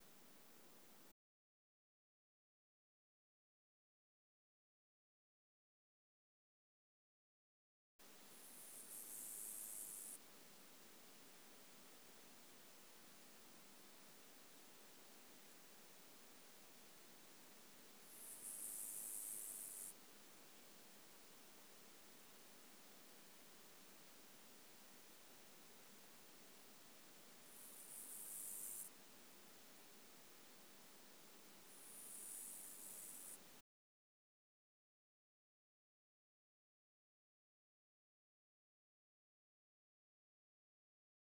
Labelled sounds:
Aeropedellus variegatus
- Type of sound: calling song
- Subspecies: variegatus
- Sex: male
- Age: adult
- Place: Graubünden, Engadin, Muottas Muragl, Switzerland
- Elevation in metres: 2400
- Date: 1991-08-17
- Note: Filename: 0442.wav; light: sunshine; tape: UX-Pro60; tape no.: SO3/91:351-366